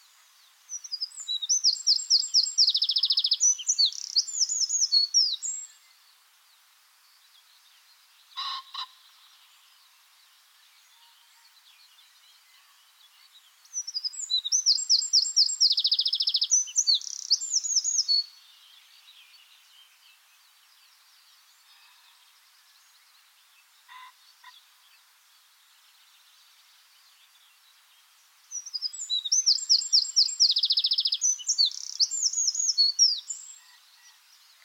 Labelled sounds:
Eurasian Wren (Troglodytes troglodytes)
- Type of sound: song
- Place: Stiffkey, Norfolk, England, United Kingdom
- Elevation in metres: 10
- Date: 2018-05-12 05:00